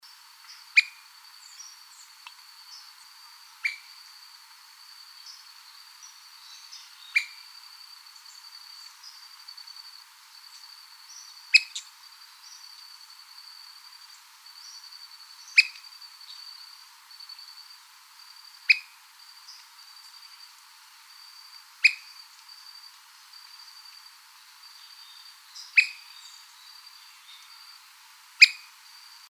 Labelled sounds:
Brown-crested Flycatcher (Myiarchus tyrannulus)
- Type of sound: call
- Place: Inhotim, Brumadinho, Minas Gerais State, Brazil
- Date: 2008-04-27